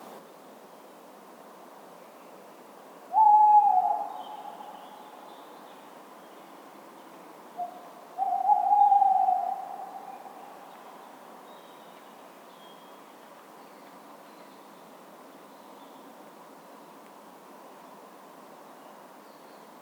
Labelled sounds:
Tawny Owl (Strix aluco)
- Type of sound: song
- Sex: male
- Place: Fischach (near Augsburg), Schwaben, Bayern, Germany
- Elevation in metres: 500
- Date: 2016-06-13 04:30
- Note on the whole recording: in beech wood -- sound was trapped .(hab.AA) ...vielen dank an 'katha u. max', die meinen recorder vorort brachten!